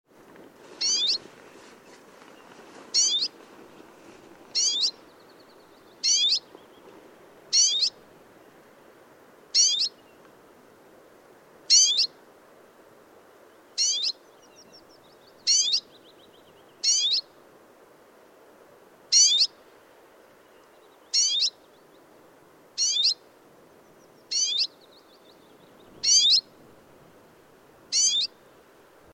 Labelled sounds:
Common Redpoll (Acanthis flammea)
- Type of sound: call
- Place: Tavvavuoma, Lappland, Sweden
- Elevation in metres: 547
- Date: 2010-06-22 02:32